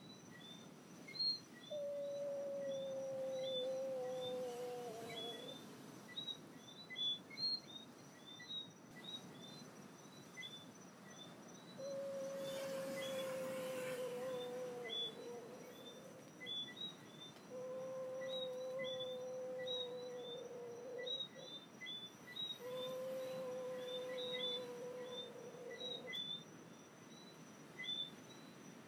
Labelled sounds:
Bermuda Petrel (Pterodroma cahow)
- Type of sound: duet
- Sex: female, male
- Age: adult
- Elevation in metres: 10
- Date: 2018-11-14 20:00
- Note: Pairs return to colony in November. The Head Conservation Officer, Jeremy Madeiros, noted that these calls of a pair are only uttered when the birds first return and reacquaint in their burrow